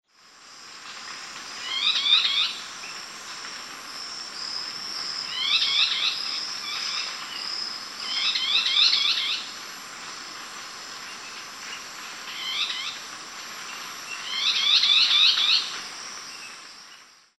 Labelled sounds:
Tawny-crowned Greenlet (Tunchiornis ochraceiceps)
- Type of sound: call
- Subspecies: bulunensis
- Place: Esmeraldas: Corriente Grande, Salto del Bravo, Río Bravo, Ecuador
- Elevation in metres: 150